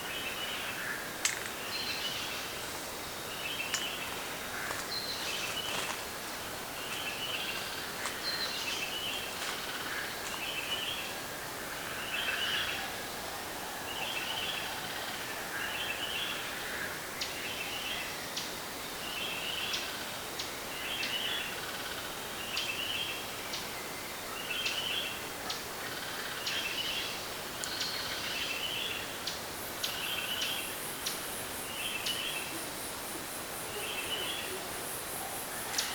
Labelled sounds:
Dapple-throat (Arcanator orostruthus)
- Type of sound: song
- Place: Suni camp, Chita Forest, southern Udzungwa Scarp, Tanzania
- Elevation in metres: 1502
- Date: 2019-07-14 18:41